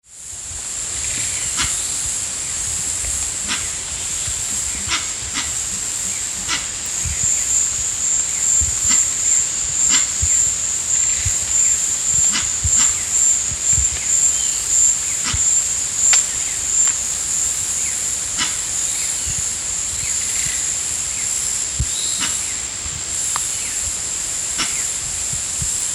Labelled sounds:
Grey-winged Trumpeter (Psophia crepitans)
- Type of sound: call
- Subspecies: napensis
- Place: Orellana: 'Maxus' road km 37 (27 km SSE Pompeya), Ecuador
- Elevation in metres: 250
- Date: 1994-11-12 7:20